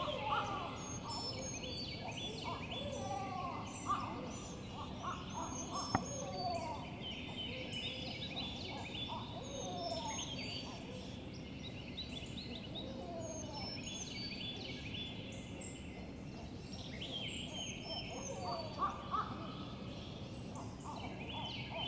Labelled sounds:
Barred Owl (Strix varia)
- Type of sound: call, duet, duet
- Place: 1 (near Mooringsport), Caddo Parish, Louisiana, United States
- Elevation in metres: 60
- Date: 2015-04-05 07:02